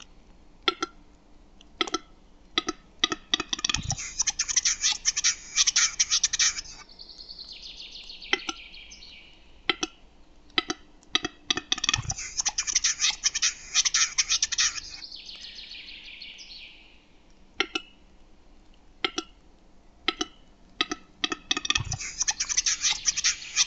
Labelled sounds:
Western Capercaillie (Tetrao urogallus)